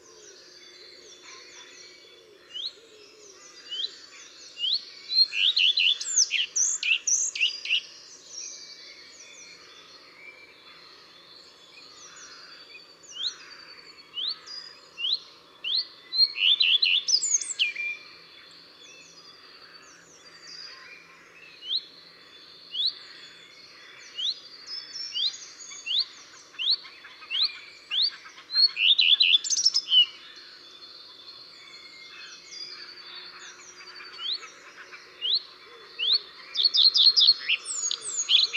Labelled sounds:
Common Redstart (Phoenicurus phoenicurus)